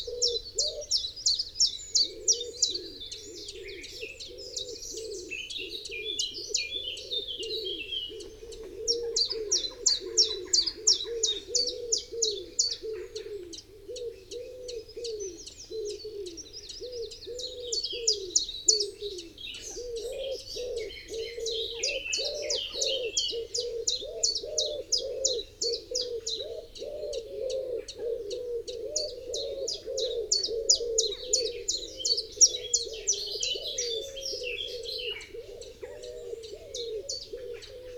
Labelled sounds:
Common Chiffchaff (Phylloscopus collybita)
- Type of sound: song